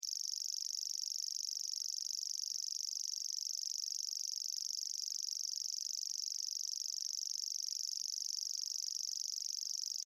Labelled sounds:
Common Grasshopper Warbler (Locustella naevia)
- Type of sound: song
- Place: Storavatnet, Toska, Radoey, Hordaland, Norway
- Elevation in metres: 10
- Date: 2011-06-10 00:30